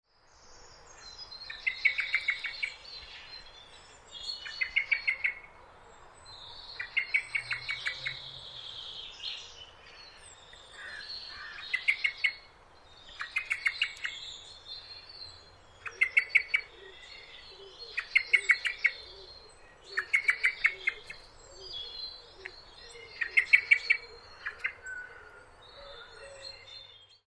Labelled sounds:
Common Blackbird (Turdus merula)
- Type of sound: alarm call
- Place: Dean Castle Country Park, Kilmarnock, United Kingdom
- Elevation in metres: 64
- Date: 2012-03-18 09:15
- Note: low-pitched alarm call in response to a dog or the recordist